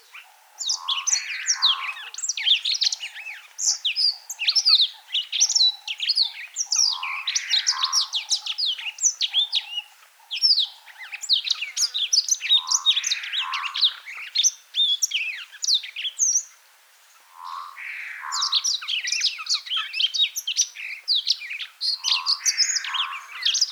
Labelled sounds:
Black-throated Canary (Crithagra atrogularis)
- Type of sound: song